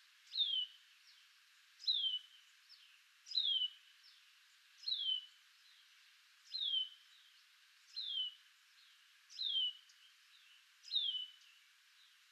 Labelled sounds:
Hutton's Vireo (Vireo huttoni)